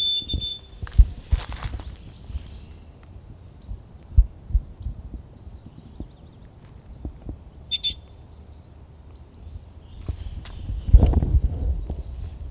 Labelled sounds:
White-throated Sparrow (Zonotrichia albicollis)
- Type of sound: song